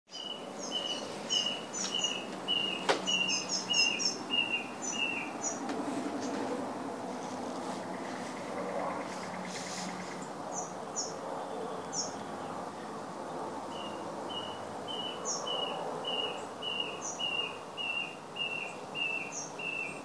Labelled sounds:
Brush Cuckoo (Cacomantis variolosus)
- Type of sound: call
- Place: Rose Valley, The Council of the Municipality of Kiama, New South Wales, Australia
- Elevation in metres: 30
- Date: 2016-11-06 10:00
- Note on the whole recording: I'm wondering what the repetitive calling bird is?